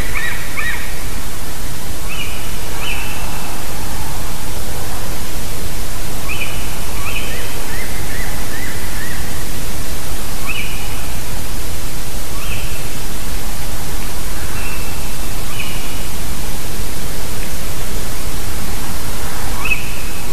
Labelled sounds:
White-tailed Eagle (Haliaeetus albicilla)